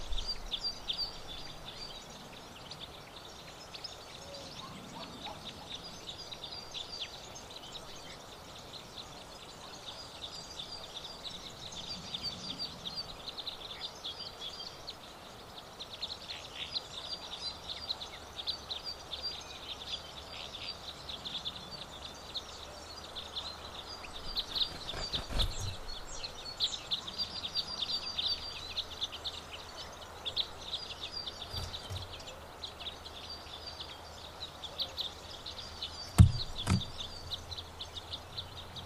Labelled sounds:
Red Crossbill (Loxia curvirostra)